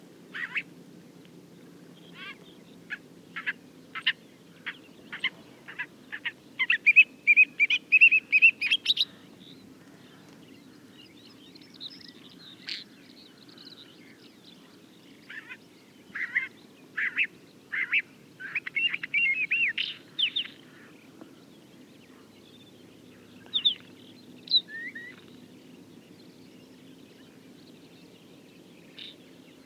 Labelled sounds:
Isabelline Wheatear (Oenanthe isabellina)
- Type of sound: song
- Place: Zharsuat, Kazakhstan
- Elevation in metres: 381
- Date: 2011-05-25 06:47